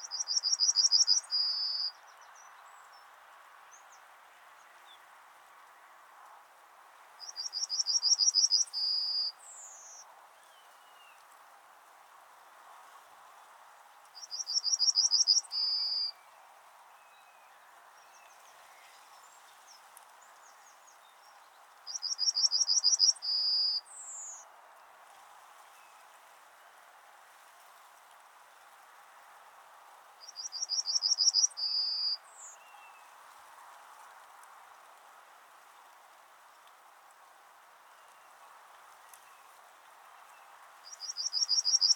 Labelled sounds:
Yellowhammer (Emberiza citrinella)